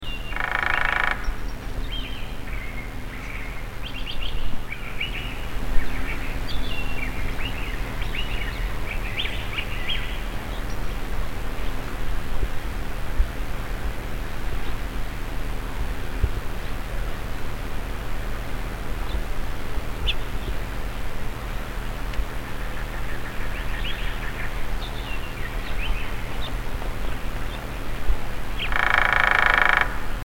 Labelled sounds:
Ladder-backed Woodpecker (Dryobates scalaris)
- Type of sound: drumming
- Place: San Miguel de Allende, Jardin Botanico, Mexico
- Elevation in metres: 1900
- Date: 2013-03-24 09:00
- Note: Male drumming